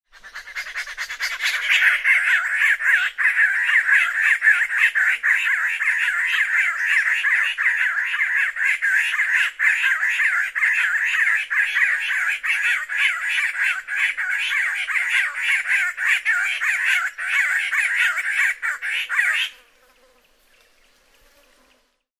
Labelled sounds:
Dusky Babbler (Turdoides tenebrosa)